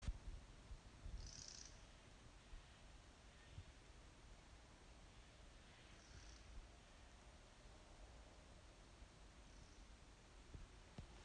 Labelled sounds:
Mistle Thrush (Turdus viscivorus)
- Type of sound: call
- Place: Uppsala, Uppsala län, Sweden
- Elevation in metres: 40
- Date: 2020-10-10 08:00